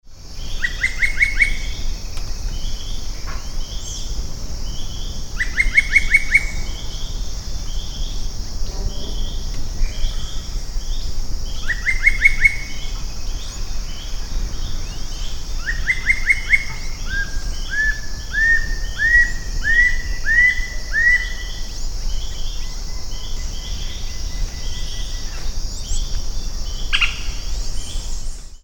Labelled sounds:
White-eyed Attila (Attila bolivianus)
- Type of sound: Call, song & alarm
- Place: Pantiacolla Lodge, Manu, Madre de Dios, Peru
- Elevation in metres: 450
- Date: 2008-11-05 5:35
- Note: Scores for first calls